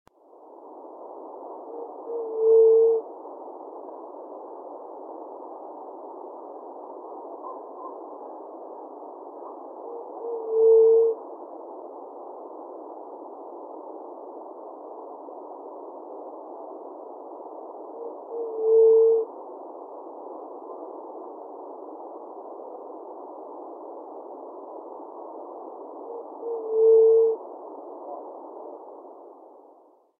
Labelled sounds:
White-tipped Dove (Leptotila verreauxi)
- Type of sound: song
- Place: Ipeti, Panama
- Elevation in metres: 90
- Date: 2008-03-10 08:30
- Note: Filtered